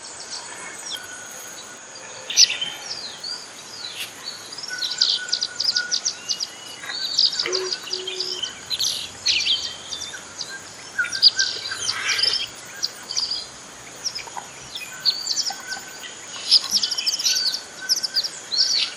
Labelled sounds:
White-thighed Swallow (Atticora tibialis)
- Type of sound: song
- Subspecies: griseiventris
- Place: Presidente Figueiredo, Amazonas, Brazil
- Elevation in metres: 70
- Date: 2019-08-02 16:57